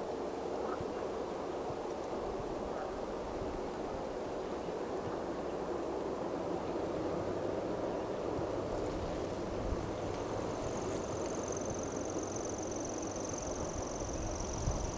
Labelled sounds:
Common Grasshopper Warbler (Locustella naevia)
- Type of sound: song